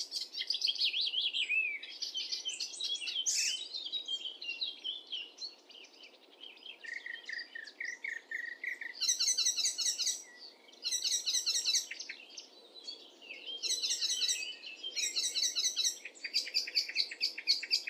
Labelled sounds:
Icterine Warbler (Hippolais icterina)
- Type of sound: song